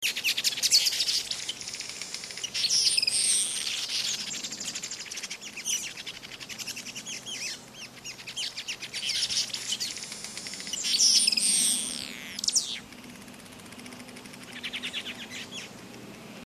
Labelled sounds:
Village Weaver (Ploceus cucullatus)
- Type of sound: Call, Song
- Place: Clansen Court, Mathaiga, Nairobi, Kenya
- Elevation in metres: 1667
- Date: 2010-03-26